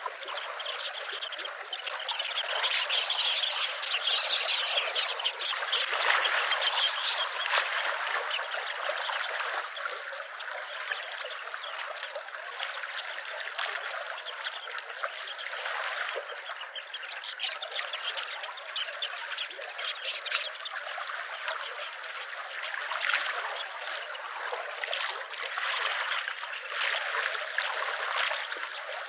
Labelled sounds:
Purple Sandpiper (Calidris maritima)
- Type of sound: call
- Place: Mjelde, Tromsø, Norway
- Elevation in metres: 0
- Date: 2017-02-26 10:00